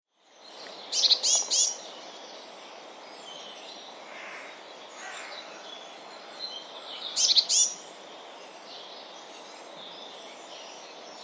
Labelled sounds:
Eurasian Blue Tit (Cyanistes caeruleus)
- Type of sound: begging call, call
- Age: nestling
- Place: Sisalde, Ames, A Coruña, Galicia, Spain
- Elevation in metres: 30
- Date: 2022-02-19 12:00
- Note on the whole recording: HPF 700Hz